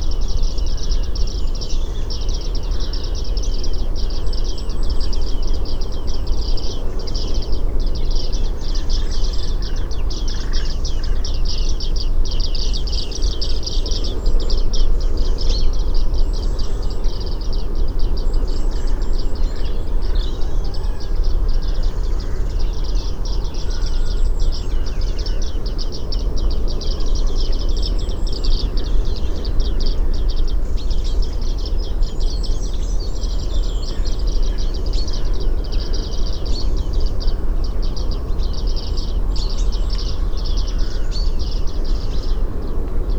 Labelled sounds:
Bearded Reedling (Panurus biarmicus)
- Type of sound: call